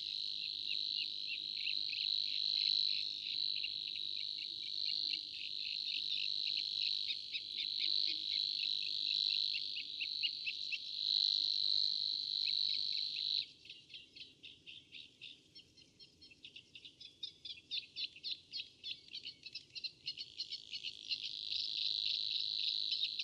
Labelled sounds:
Savi's Warbler (Locustella luscinioides)
- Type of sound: song